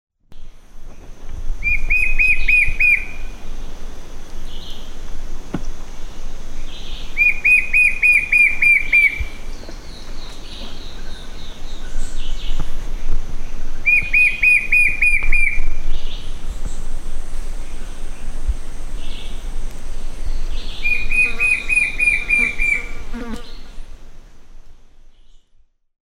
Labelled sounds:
White-shouldered Fire-eye (Pyriglena leucoptera)
- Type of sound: song
- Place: APA Capivari Monos, São Paulo, SP, Brazil
- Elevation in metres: 760
- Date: 2009-12-23 09:00